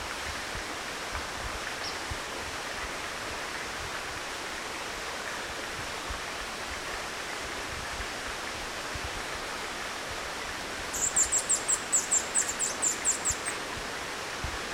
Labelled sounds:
Cinnamon Hummingbird (Amazilia rutila)
- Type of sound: song
- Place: Finca Cañas Castilla, La Cruz, Guanacaste, Costa Rica
- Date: 2010-11-08 5:57